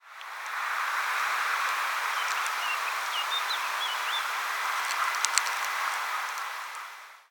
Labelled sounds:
Eurasian Blackcap (Sylvia atricapilla)
- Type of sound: nocturnal flight call
- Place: Tarnos, Landes, Nouvelle-Aquitaine, France
- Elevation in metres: 40
- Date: 2022-04-08 22:25